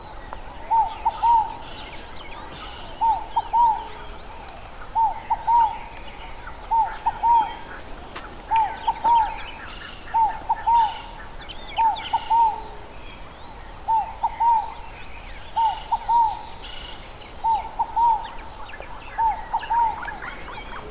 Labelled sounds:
Scaled Dove (Columbina squammata)
- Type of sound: song
- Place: Peninsula de Araya, Sucre, Venezuela
- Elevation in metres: 0
- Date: 2003-07-28 07:45
- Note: ID certainty 100%. (Archiv. tape 172 side B track 28 seq. A)